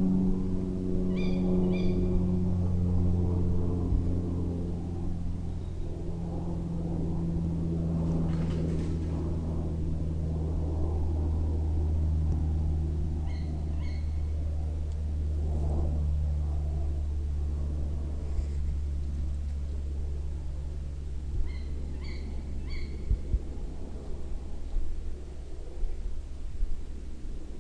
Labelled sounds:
Tawny Owl (Strix aluco)
- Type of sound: call